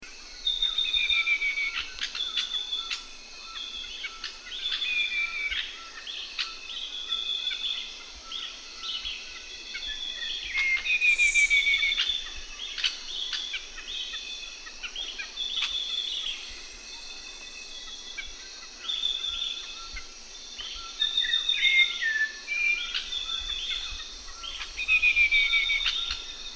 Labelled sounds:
Red-crowned Ant Tanager (Habia rubica)
- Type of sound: call, song
- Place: Porto Velho, State of Rondônia, Brazil
- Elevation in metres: 180
- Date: 2015-08-13 06:00